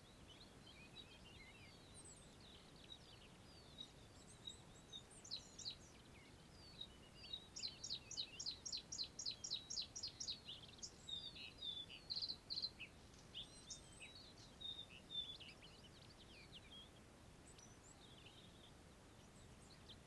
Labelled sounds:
Bluethroat (Luscinia svecica)
- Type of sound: song